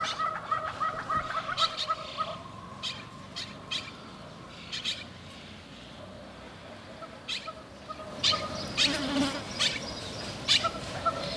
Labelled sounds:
Northern Red-billed Hornbill (Tockus erythrorhynchus)
- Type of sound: song
- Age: adult
- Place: University of Maiduguri, Campus, Nigeria
- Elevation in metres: 320
- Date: 2022-04-14 18:00